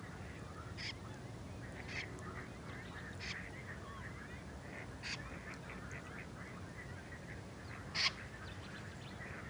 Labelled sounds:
Common Snipe (Gallinago gallinago)
- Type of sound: flight call
- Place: Arrondissement de Caen (near Saint-Pierre-du-Jonquet), Calvados, Normandy, France
- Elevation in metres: 0
- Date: 2024-04-08 04:15